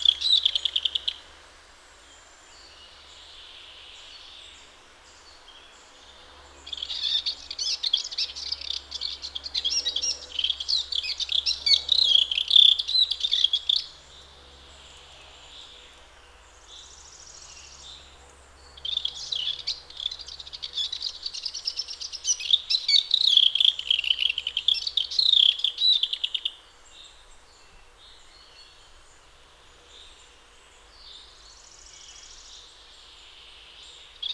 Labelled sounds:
Garden Warbler (Sylvia borin)
- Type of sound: song